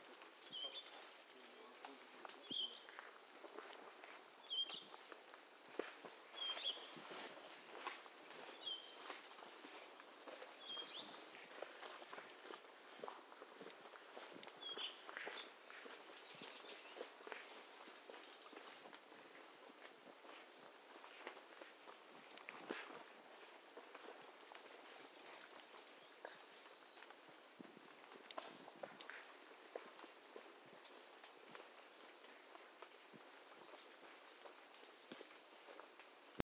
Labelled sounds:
Masked Flowerpiercer (Diglossa cyanea)
- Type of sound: song